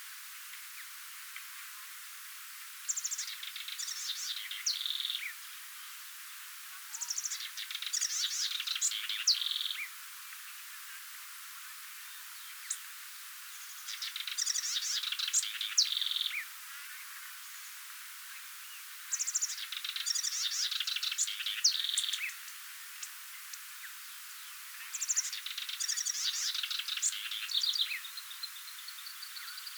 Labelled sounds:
House Wren (Troglodytes aedon)
- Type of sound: song